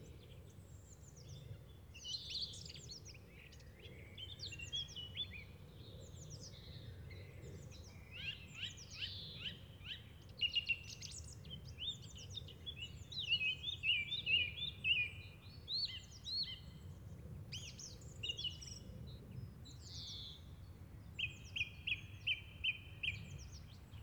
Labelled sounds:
Song Thrush (Turdus philomelos)
- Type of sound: song